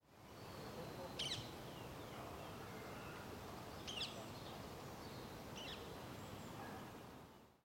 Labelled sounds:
Rose-ringed Parakeet (Psittacula krameri)
- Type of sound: call, flight call
- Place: Aldoar (near Porto), Porto District, Porto, Portugal
- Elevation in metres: 20
- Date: 2021-06-14 12:00